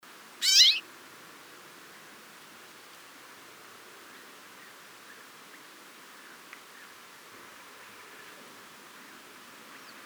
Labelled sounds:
Common Rosefinch (Carpodacus erythrinus)
- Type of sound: call
- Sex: female
- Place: Warszawa (near Warsaw), Warszawa, Masovian Voivodeship, Poland
- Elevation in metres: 80
- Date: 2013-05-22 11:30
- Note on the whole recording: Highly cleaned